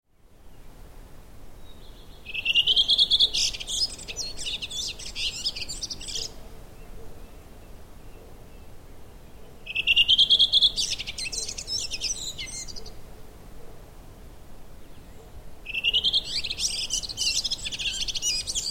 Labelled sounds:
Redwing (Turdus iliacus)
- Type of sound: song
- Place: Hotelli Kuusamon Portti, Kajaanintie 151, 93999 Kuusamo, Finland
- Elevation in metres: 214
- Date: 2011-06-04 00:54
- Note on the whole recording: Very long strophes. Same bird as XC80960